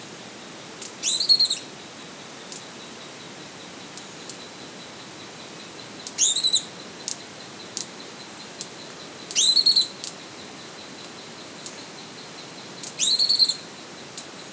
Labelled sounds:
Serra do Mar Tyrannulet (Phylloscartes difficilis)
- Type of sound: song
- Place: Estrada da Graciosa, Paraná state, Brazil
- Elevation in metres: 850
- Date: 2021-08-10 07:00